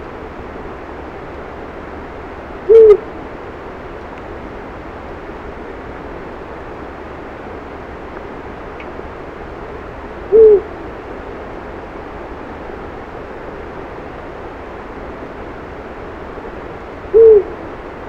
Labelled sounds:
Eurasian Eagle-Owl (Bubo bubo)